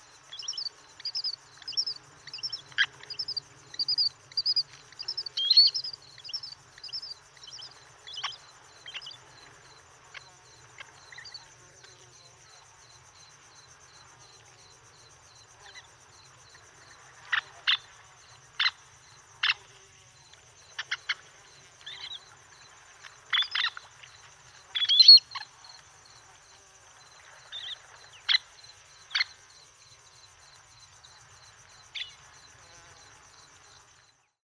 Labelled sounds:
Least Tern (Sternula antillarum)
- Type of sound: call